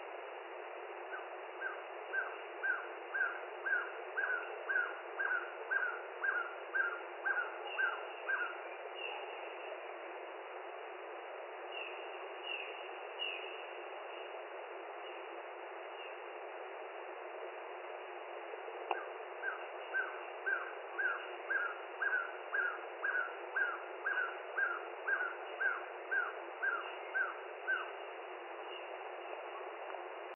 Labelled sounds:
Amazonian Trogon (Trogon ramonianus)
- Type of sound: song